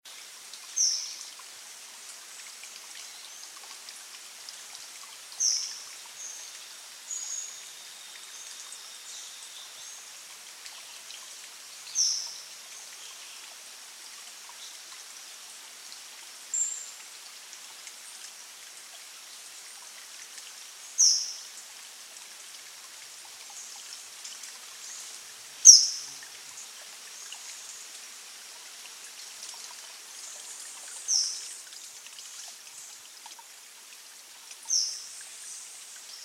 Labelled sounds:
Red-headed Manakin (Ceratopipra rubrocapilla)
- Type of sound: call
- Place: Estação Ecológica de Murici, Murici, Alagoas, Brazil
- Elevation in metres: 560
- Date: 2017-09-08 10:11